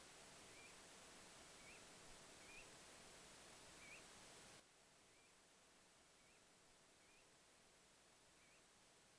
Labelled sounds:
Common Ringed Plover (Charadrius hiaticula)
- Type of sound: call, flight call, nocturnal flight call
- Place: Stiens, Leeuwarden, Friesland, Netherlands
- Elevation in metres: 0
- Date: 2021-07-24 00:16
- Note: nocmig recording, zoom H5. recording played twice in audiofile, first one with noice reduction and amplification. second halve original recording